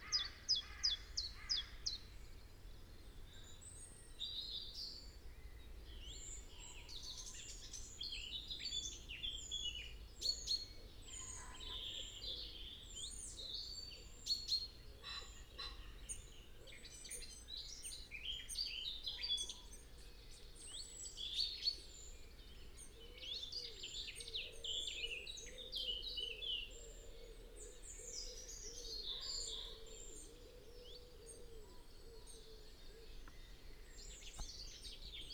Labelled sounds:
Common Chiffchaff (Phylloscopus collybita)
- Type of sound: song